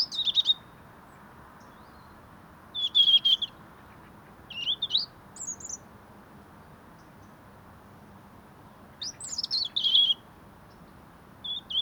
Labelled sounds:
European Robin (Erithacus rubecula)